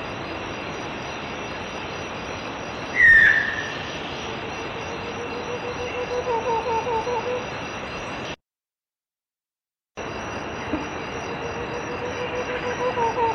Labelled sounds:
Scaled Antpitta (Grallaria guatimalensis)
- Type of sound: song